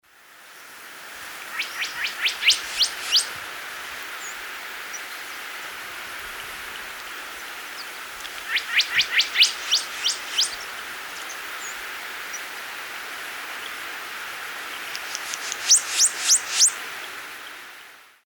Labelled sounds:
Tit-like Dacnis (Xenodacnis parina)
- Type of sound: duet, song
- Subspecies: petersi
- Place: Azuay: Cajas NP (high), Ecuador
- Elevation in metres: 3800